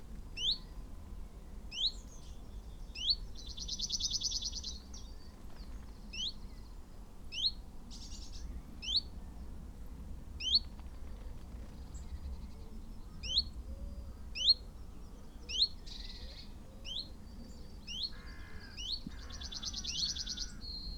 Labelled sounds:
Common Chiffchaff (Phylloscopus collybita)